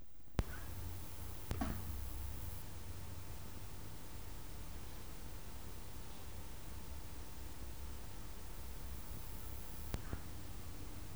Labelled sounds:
Whitish Meadow Katydid (Conocephalus albescens)
- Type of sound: calling song
- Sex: male
- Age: adult
- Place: New South Wales, Sydney, Australia
- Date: 1983-01-17
- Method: studio recording
- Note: Filename: coal8203_125.wav; light: position-detection lamp?; recorder: Racal; microphone: B&K 1/2 (oder 1/4?); tape no.: R82-5; Tier in Drosophila-Glas singend